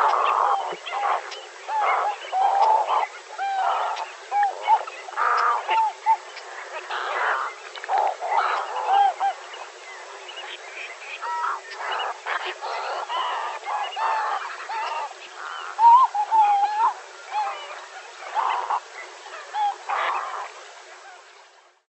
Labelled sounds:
Snowy Egret (Egretta thula)
- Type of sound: call